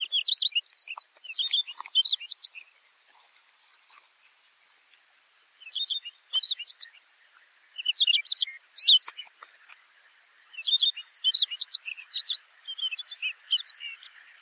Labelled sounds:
Chinese Rubythroat (Calliope tschebaiewi)
- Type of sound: song
- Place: Qinghai; about 1 hour S of Yushu, China
- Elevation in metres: 4300
- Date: 2005-06-10
- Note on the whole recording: Previously published on AVoCet as AV4234. Certainty: not specifically indicated; recordist normally sees birds recorded and indicates if any question. GPS: Rough estimate; coordinates for Yushu from Threatened Birds of Asia. Habitat: on a scrubby hillside. noise reduction